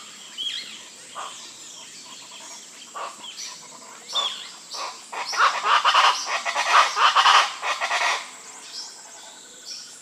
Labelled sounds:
Colombian Chachalaca (Ortalis columbiana)
- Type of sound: song
- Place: Mana Dulce, Cundinamarca, Colombia
- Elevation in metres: 380
- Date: 2018-07-22 08:30